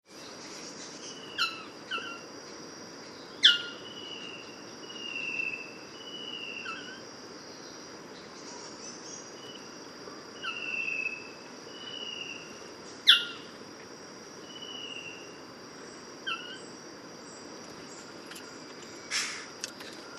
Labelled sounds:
Magnificent Bird-of-paradise (Diphyllodes magnificus)
- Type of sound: call
- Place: Arfak Mountains, Vogelkop, Papua, Indonesia
- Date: 2009-07-29
- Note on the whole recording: Female and young male on display ground